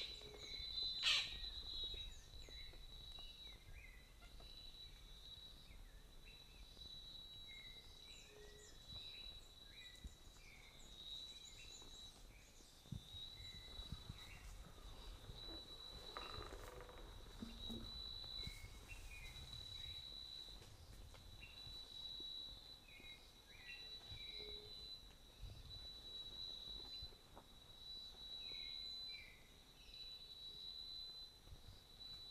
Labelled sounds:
Pale-crested Woodpecker (Celeus lugubris)